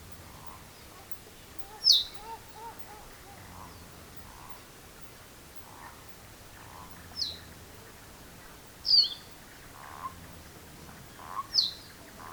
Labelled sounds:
Common Reed Bunting (Emberiza schoeniclus)